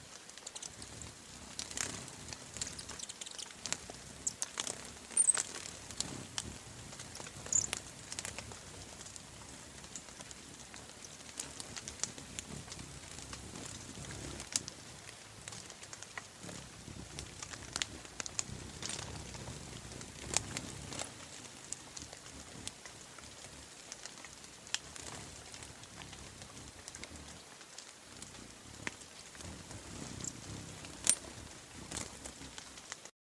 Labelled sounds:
Black-breasted Puffleg (Eriocnemis nigrivestis)
- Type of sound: begging call